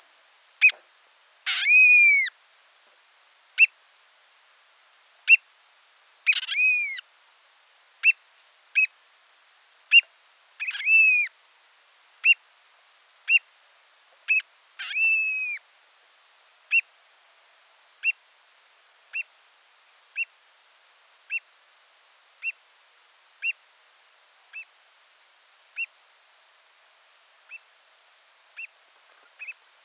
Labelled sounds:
American Oystercatcher (Haematopus palliatus)
- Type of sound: alarm call, call
- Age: adult
- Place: Topolobampo, Ahome, Sinaloa, Mexico
- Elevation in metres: 40
- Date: 2020-06-24 08:00
- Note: Mic parabòlico MA1Len 13" en Tascam DR-40X